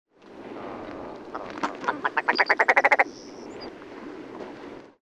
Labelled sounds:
Willow Ptarmigan (Lagopus lagopus)
- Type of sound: call
- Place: Teller road, Nome, Alaska, United States
- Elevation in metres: 10
- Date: 2016-06-01 10:00